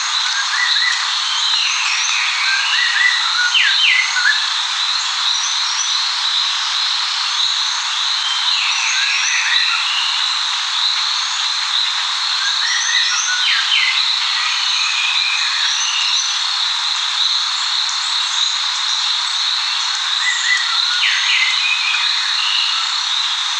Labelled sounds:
African Hill Babbler (Sylvia abyssinica)
- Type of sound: song
- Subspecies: stierlingi
- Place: Nyumbanitu, Udzungwa Mts, Iringa Region, Tanzania
- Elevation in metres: 1660
- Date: 2002-12-12
- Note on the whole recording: Apologies for the noise, and hope it will be useful. A lot of frogs and a few insects are calling. The subspecies occurring in the Udzungwa has a different song and call notes than other subspecies – combine this with the rather distinct morphology one could vote for maybe species rang